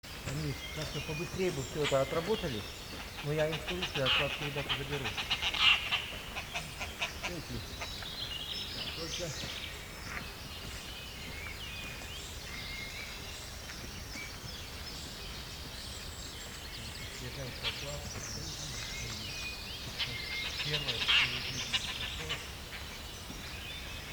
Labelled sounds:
Oriental Dollarbird (Eurystomus orientalis)
- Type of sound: flight call, song
- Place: Gornyy Khutor, Chernigovskiy rayon, Primorskiy kray, Russian Federation
- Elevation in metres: 180
- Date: 2015-05-20 10:00